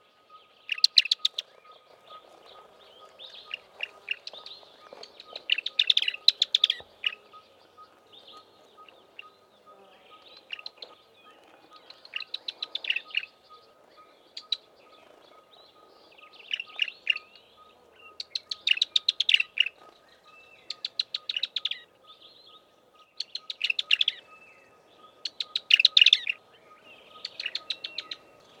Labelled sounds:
Bar-throated Apalis (Apalis thoracica)
- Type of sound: duet
- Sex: female, male
- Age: adult
- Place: Ndlambe Local Municipality (near Emabaleni), Western District, Eastern Cape, South Africa
- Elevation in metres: 170
- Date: 2021-02-19 09:30
- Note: A pair of Bar-throated Apalises seen foraging in low bushes and dueting together as they flitted between the branches. Recorded in mid summer in the early morning